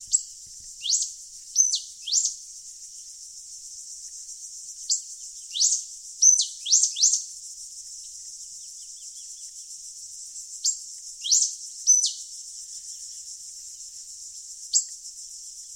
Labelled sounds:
Bridled Sparrow (Peucaea mystacalis)
- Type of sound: song
- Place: canyon del sabino Santa María Tecomavaca, Santa María Tecomavaca, Oaxaca, Mexico
- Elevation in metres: 650
- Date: 2017-07-04 11:00